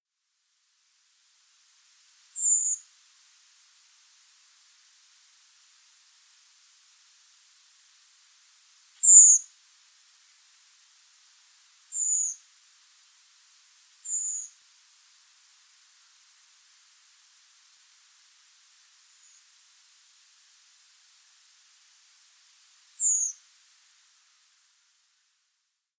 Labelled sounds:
Redwing (Turdus iliacus)
- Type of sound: flight call
- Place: Arnhem, Arnhem, Gelderland, Netherlands
- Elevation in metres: 10
- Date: 2017-10-06 20:47